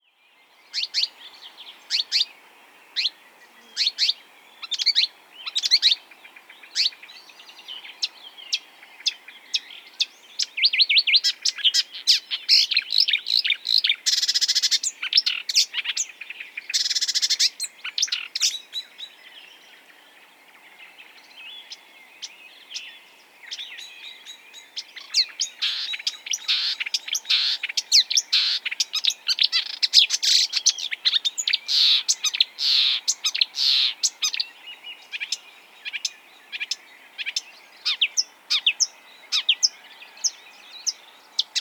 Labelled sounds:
Marsh Warbler (Acrocephalus palustris)
- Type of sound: song
- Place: Östersundom, Helsinki, Uusimaa, Finland
- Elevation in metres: 0
- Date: 2021-06-11 02:30